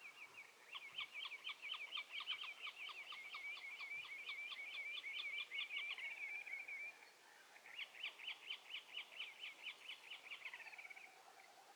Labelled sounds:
Semipalmated Plover (Charadrius semipalmatus)